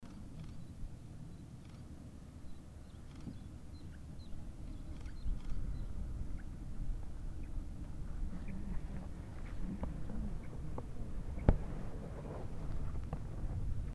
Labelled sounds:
Silvery Grebe (Podiceps occipitalis)
- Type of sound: call
- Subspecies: juninensis
- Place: Laguna de Huancar, Abra Pampa, Jujuy, Argentina
- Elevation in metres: 3500
- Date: 2012-02-12 15:00